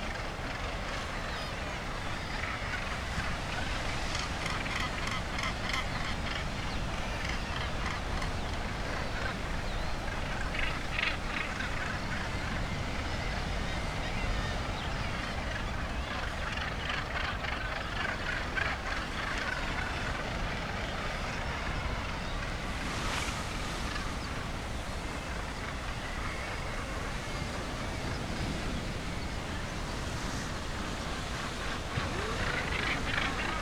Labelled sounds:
Northern Gannet (Morus bassanus)